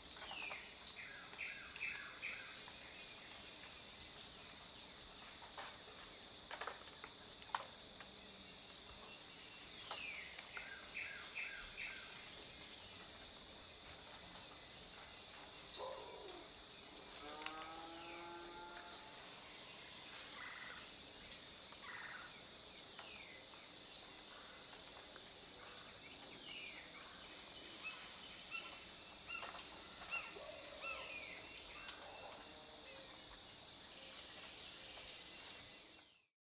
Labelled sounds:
Louisiana Waterthrush (Parkesia motacilla)